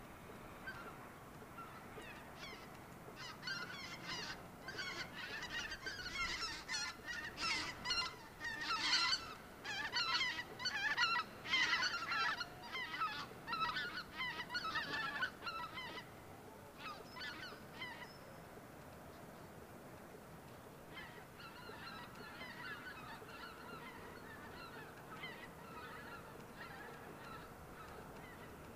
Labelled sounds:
Greater White-fronted Goose (Anser albifrons)
- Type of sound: flight call
- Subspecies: albifrons
- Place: IJsselstein, IJsselstein, Utrecht, Netherlands
- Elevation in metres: 0
- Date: 2020-11-14 08:08